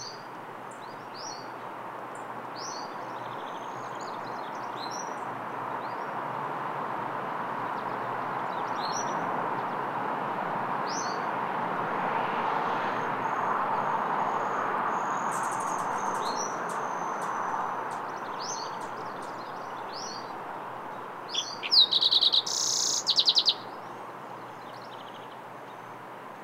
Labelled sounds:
Green-tailed Towhee (Pipilo chlorurus)
- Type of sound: song